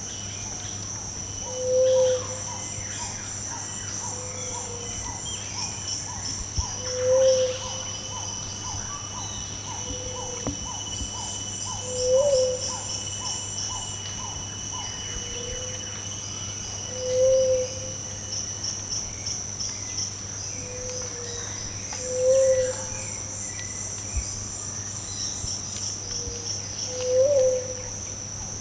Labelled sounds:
Grey-fronted Dove (Leptotila rufaxilla)
- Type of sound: call
- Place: Cocha Cashu Biological Station, Manu National Park, Peru
- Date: 2001-09-23
- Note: calls. Habitat: Evergreen lowland forest, Flood plain forest. Ref: CC9A676